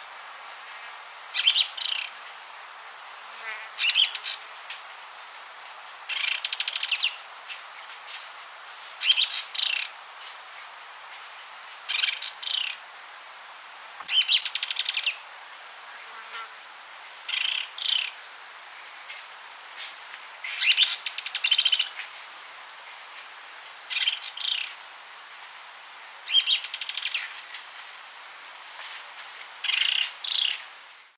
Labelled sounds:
Rufous-crowned Elaenia (Elaenia ruficeps)
- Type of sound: song